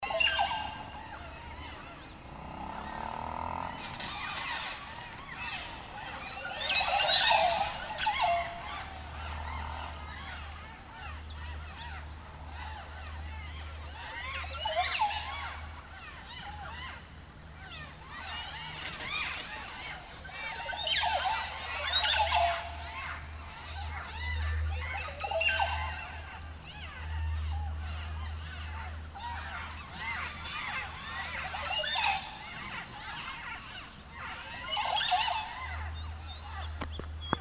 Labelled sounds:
Montezuma Oropendola (Psarocolius montezuma)
- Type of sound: call, song
- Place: Lancetilla Botanical Gardens (Tela), Honduras
- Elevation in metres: 30
- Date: 2016-02-05 07:30